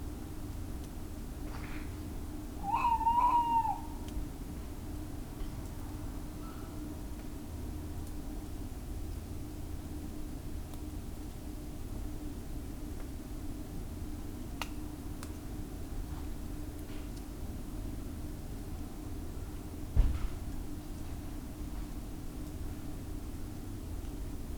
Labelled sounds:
Tawny Owl (Strix aluco)
- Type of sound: call
- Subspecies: aluco
- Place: Ryedale District, (near Helperthorpe), North Yorkshire, England, United Kingdom
- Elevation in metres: 90
- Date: 2020-11-20 17:44